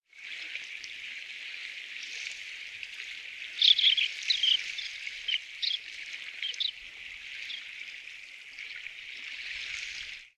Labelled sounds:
Baird's Sandpiper (Calidris bairdii)
- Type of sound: call
- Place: Pomacocha Lake, Junín, Peru
- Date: 2008-08-08 12:30
- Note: ID certainty 100%. (Archiv. tape 539 side A track 91 seq. A)